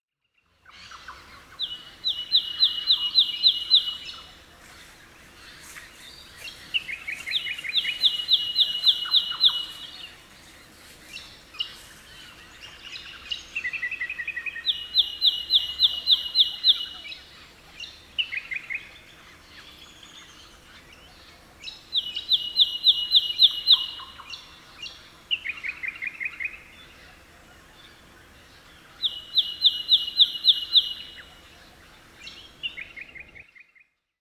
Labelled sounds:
Leaden Flycatcher (Myiagra rubecula)
- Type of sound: song
- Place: Mango Lagoon, Oyala-Thumotang NP, Queensland, Australia
- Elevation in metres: 80
- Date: 2018-08-30 09:30